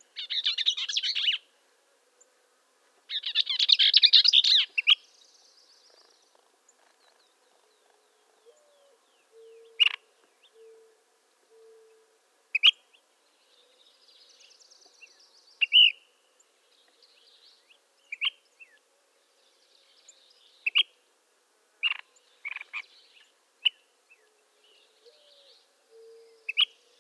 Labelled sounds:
Ash-throated Flycatcher (Myiarchus cinerascens)
- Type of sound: call